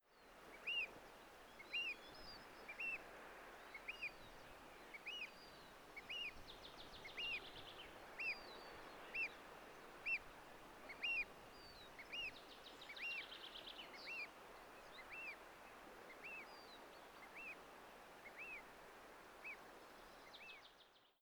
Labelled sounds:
Eurasian Oystercatcher (Haematopus ostralegus)
- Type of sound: call, flight call
- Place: Kalana, Hiiumaa vald, Hiiu maakond, Estonia
- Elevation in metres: 0
- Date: 2019-04-30 08:00
- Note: Migrant fly-by